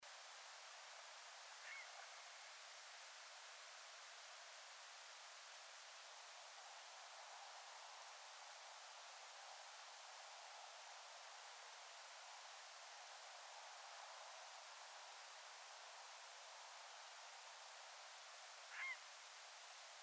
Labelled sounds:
Grey Heron (Ardea cinerea)
- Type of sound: call, flight call, migration, trekroep
- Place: Mookerhei, Mook en Middelaar, Limburg, Netherlands
- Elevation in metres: 40
- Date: 2018-09-01 22:59